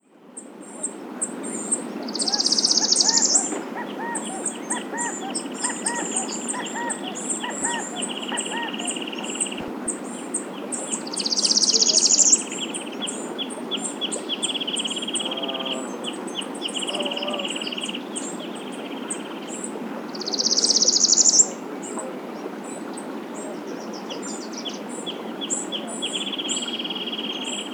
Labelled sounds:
Northern Parula (Setophaga americana)
- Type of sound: song
- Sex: male
- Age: adult
- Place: Los Osos, Montana de Oro Campground, San Luis Obispo County, California, United States
- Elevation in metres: 20
- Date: 2022-05-22 6:58
- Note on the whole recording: Field marks seen: broken eye ring, yellow throat and chest, yellow lower mandible, dull yellow (green) mantle, 2 white wing bars, blue gray head, wings and back. Buzzy end note indicates west of Mississippi variety of NOPA. (Sennheiser ME62 omni mic, 24 inch Roché parabola, Marantz PMD 661)